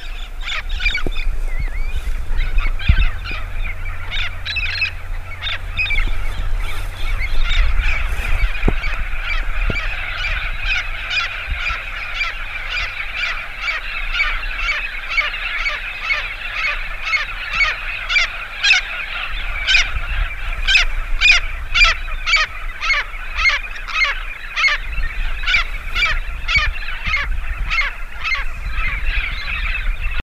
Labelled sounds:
Red-spectacled Amazon (Amazona pretrei)
- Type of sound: flight call